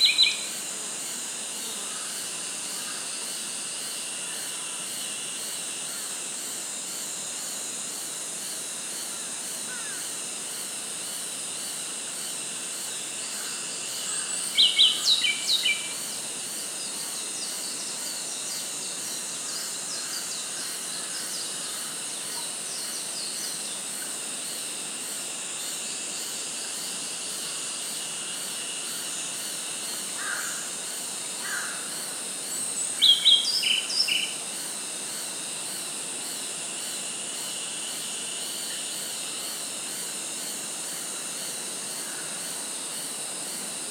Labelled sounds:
Okinawa Robin (Larvivora namiyei)
- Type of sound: song